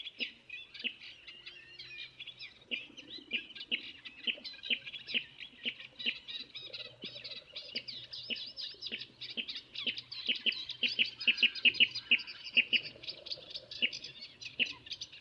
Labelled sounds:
Water Rail (Rallus aquaticus)